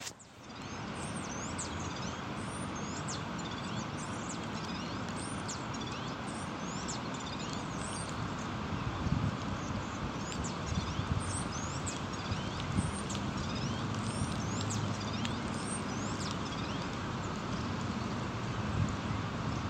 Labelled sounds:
Great Tit (Parus major)
- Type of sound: aberrant, song
- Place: Stockholm, Stockholm Municipality, Stockholms län, Sweden
- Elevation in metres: 20
- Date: 2023-01-14 12:00